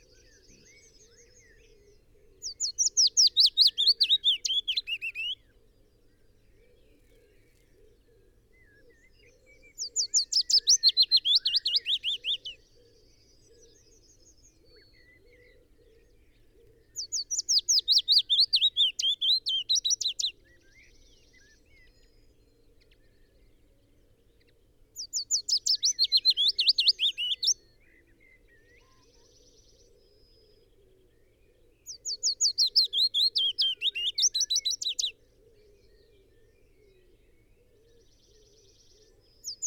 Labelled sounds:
Willow Warbler (Phylloscopus trochilus)
- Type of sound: song